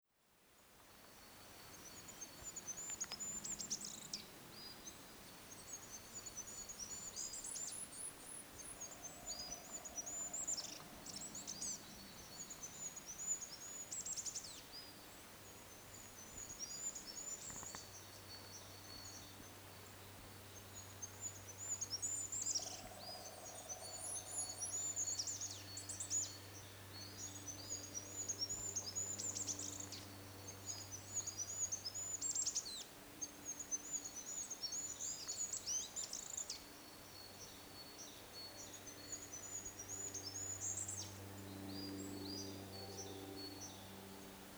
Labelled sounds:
Goldcrest (Regulus regulus)
- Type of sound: song
- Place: Naturpark Stromberg-Heuchelberg, Baden-Württemberg, Germany
- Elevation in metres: 320
- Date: 2016-03-20
- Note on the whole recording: Mixed forest. Early afternoon